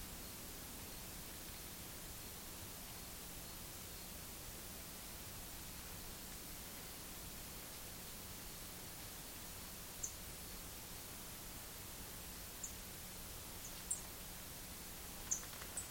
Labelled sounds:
Slate-throated Whitestart (Myioborus miniatus)
- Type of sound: call